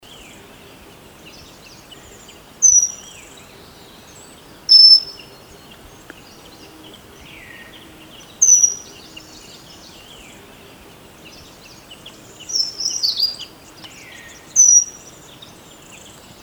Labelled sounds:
Pygmy Cupwing (Pnoepyga pusilla)
- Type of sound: song
- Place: Mid Elevation, Mishmi Hills, Arunachal Pradesh, India
- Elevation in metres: 1850
- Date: 2017-05-23 17:00